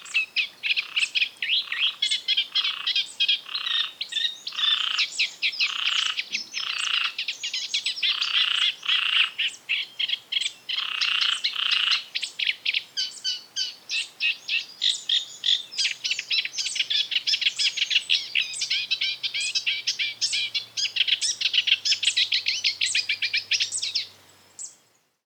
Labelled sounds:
Eurasian Reed Warbler (Acrocephalus scirpaceus)
- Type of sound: song